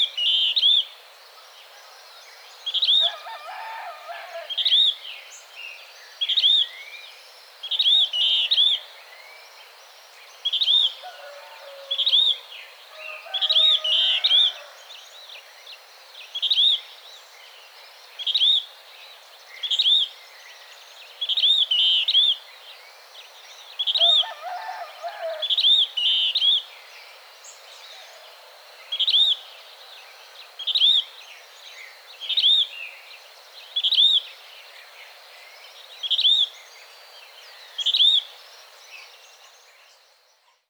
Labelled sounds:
Yellow-bellied Elaenia (Elaenia flavogaster)
- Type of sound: dawn song